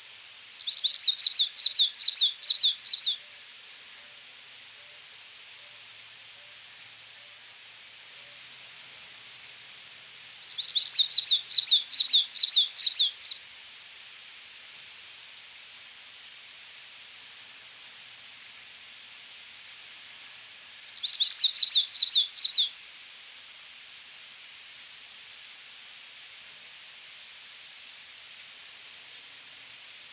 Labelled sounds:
Stripe-tailed Yellow Finch (Sicalis citrina)